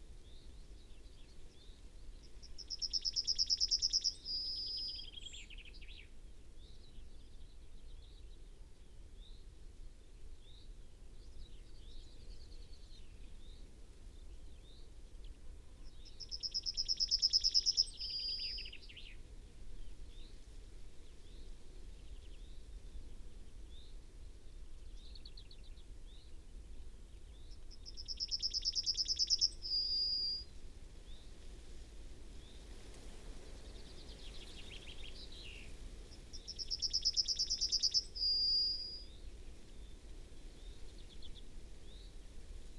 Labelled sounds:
Yellowhammer (Emberiza citrinella)
- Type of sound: song